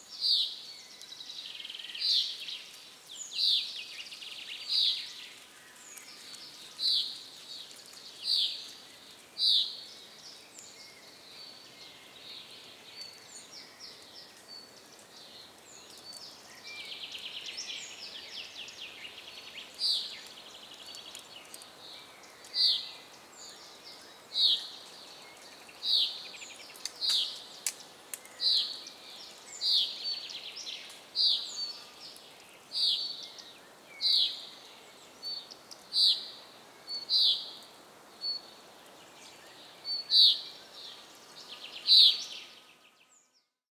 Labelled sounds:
Common Chaffinch (Fringilla coelebs)
- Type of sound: call